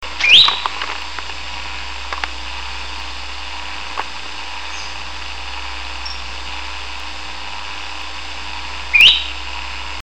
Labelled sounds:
Blue-backed Manakin (Chiroxiphia pareola)
- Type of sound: call
- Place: Engenho Cachoeira Linda, Barreiros, Pernambuco, Brazil
- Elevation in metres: 80
- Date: 2004-10-10 16:32